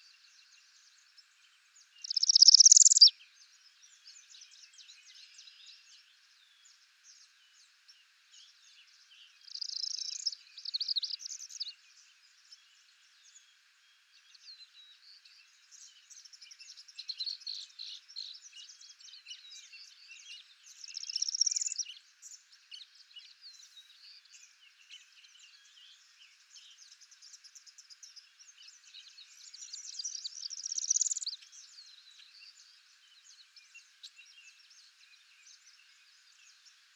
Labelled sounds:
Northern Parula (Setophaga americana)